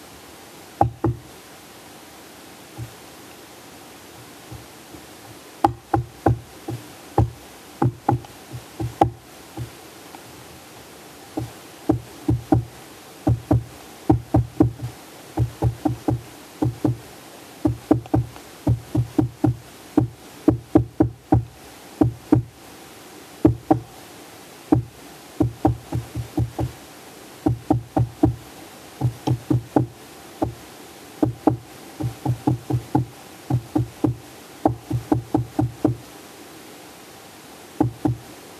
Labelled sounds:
Black Woodpecker (Dryocopus martius)
- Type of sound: drumming